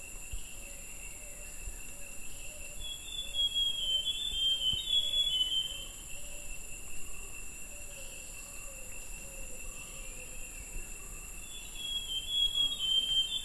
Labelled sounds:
Forest Scrub Robin (Cercotrichas leucosticta)
- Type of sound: song